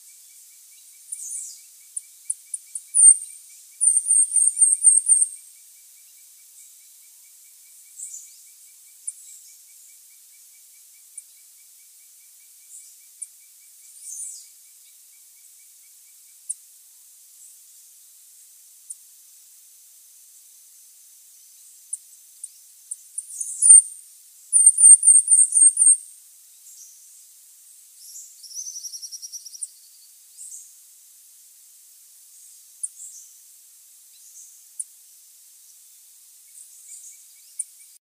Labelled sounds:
Dotted Tanager (Ixothraupis varia)
- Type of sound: song